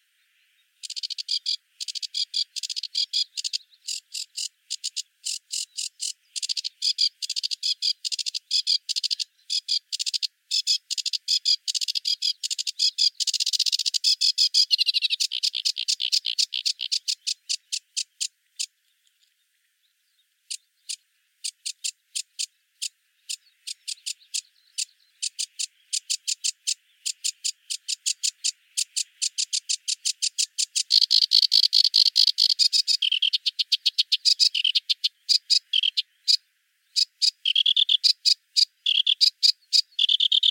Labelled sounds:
Sedge Warbler (Acrocephalus schoenobaenus)
- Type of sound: song